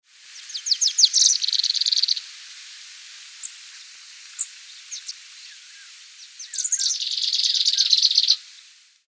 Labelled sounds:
Greenish Yellow Finch (Sicalis olivascens)
- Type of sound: song
- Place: La Quiaca, Pozuelos, Jujuy, Argentina